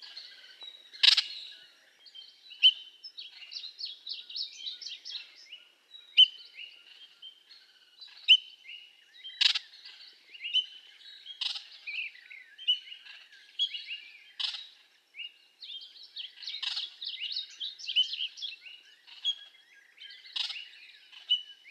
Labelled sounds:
Varied Bunting (Passerina versicolor)
- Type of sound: song